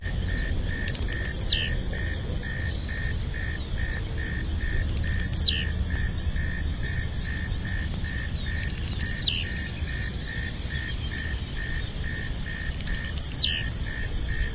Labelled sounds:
Blue-black Grassquit (Volatinia jacarina)
- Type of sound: song
- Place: Nueva Hespérides, Salto, Uruguay
- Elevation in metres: 40
- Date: 2013-01-05 19:30